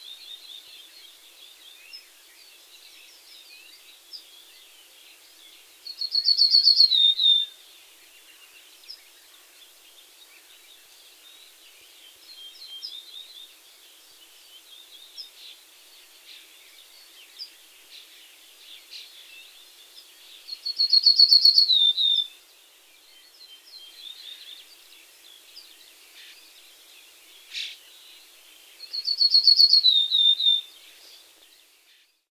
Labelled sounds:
Ortolan Bunting (Emberiza hortulana)
- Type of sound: song